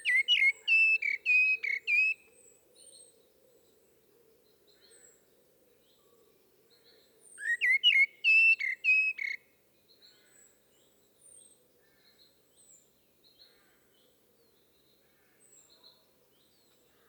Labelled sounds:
Common Blackbird (Turdus merula)
- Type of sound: song